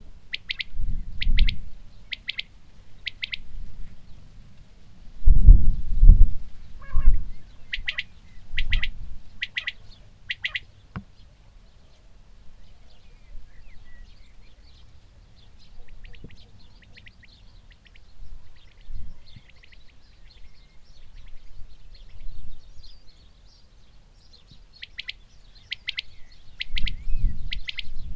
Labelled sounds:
Common Quail (Coturnix coturnix)
- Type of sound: song
- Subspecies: conturbans
- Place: Canada do Casado, São Bartolomeu de Regatos, Portugal
- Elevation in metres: 70
- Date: 2023-07-02 11:52